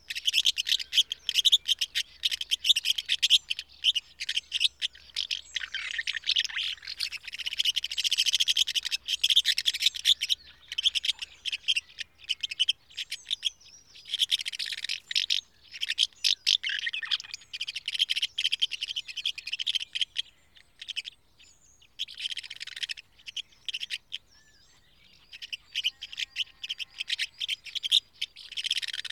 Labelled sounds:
Common House Martin (Delichon urbicum)
- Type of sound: song